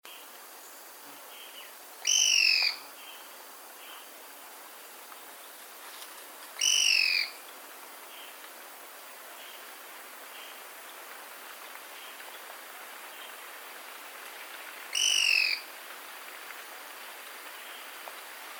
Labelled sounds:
Yungas Tody-Tyrant (Hemitriccus spodiops)
- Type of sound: song
- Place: Miguelito Pipeline Rd., Cochabamba dept., Bolivia
- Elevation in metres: 1700
- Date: 2001-09-13 13:30
- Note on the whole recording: Response to playback from a bird singing from dense Chusquea bamboo 1-4m up in disturbed subtropical cloud forest along pipeline